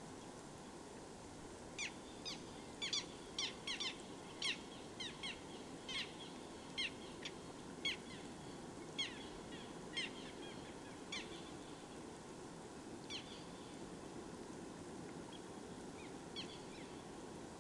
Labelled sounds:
Little Gull (Hydrocoloeus minutus)